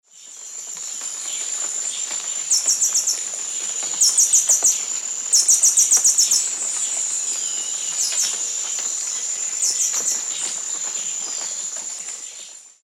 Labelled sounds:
Bronzy Hermit (Glaucis aeneus)
- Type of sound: call, calls
- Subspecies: columbiana
- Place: Esmeraldas: San Miguel, Río Cayapas, Ecuador
- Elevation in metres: 70